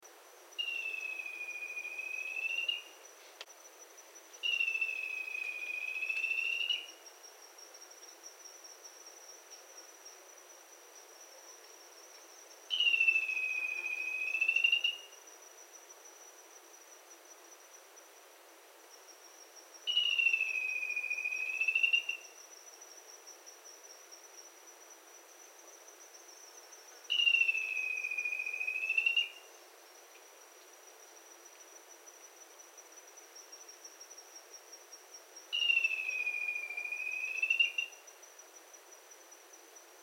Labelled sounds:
Rufous-capped Antthrush (Formicarius colma)
- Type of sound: song
- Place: Reserva Ecológica dos Petroleiros, Tinguá, Nova Iguaçu, RJ, Brazil
- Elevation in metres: 150
- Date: 2016-06-30 13:00
- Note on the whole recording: Spontaneous song. Reserva Ecologica dos Petroleiros, Tingua